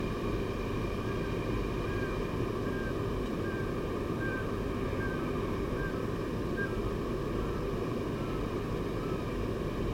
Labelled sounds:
Great Spotted Cuckoo (Clamator glandarius)
- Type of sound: dawn song, nocturnal flight call
- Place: Plaça Vila VNG - Catalunya, Spain
- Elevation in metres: 20
- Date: 2021-02-19 04:36
- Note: Long series of wails